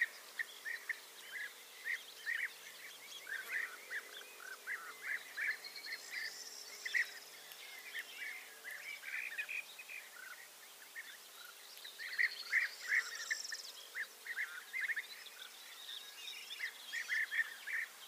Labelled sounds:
European Bee-eater (Merops apiaster)